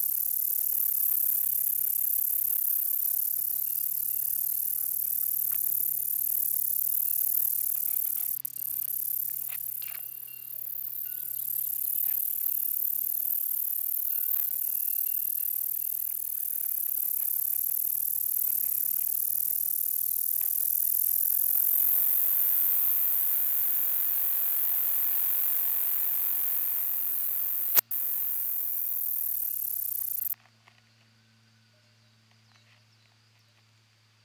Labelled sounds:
Large Saw-tailed Bush-cricket (Polysarcus denticauda)